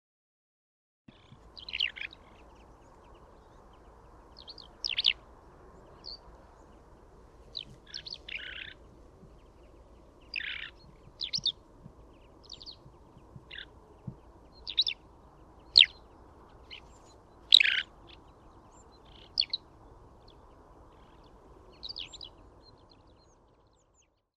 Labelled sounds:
Eurasian Skylark (Alauda arvensis)
- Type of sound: call
- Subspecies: arvensis
- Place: Landskrona, Skåne län, Sweden
- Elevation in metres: 20
- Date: 2016-09-27 08:30